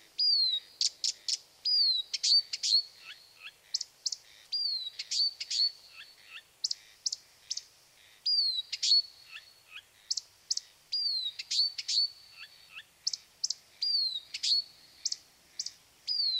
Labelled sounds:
Blyth's Reed Warbler (Acrocephalus dumetorum)
- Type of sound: song